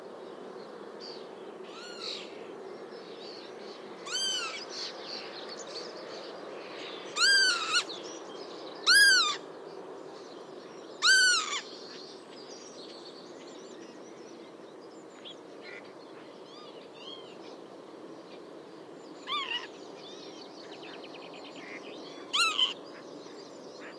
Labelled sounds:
Northern Lapwing (Vanellus vanellus)
- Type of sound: flight call
- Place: Zone d'immersion de Willemeau, Tournai, Hainaut, Wallonie, Belgium
- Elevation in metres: 40
- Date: 2021-06-10 07:36